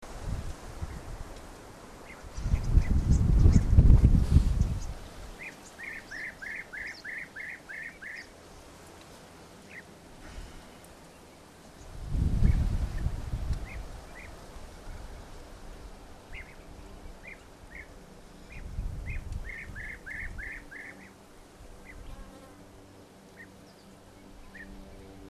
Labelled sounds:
European Bee-eater (Merops apiaster)
- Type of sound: song
- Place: Nairobi National Park, Kenya
- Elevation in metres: 1666
- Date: 2012-02-05